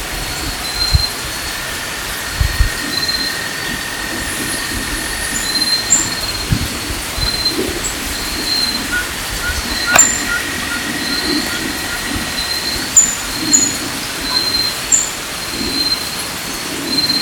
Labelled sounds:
Middle American Screech Owl (Megascops guatemalae)
- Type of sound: song